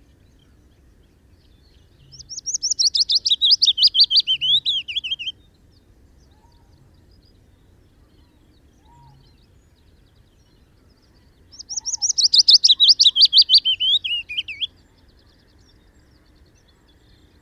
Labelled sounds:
Willow Warbler (Phylloscopus trochilus)
- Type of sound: song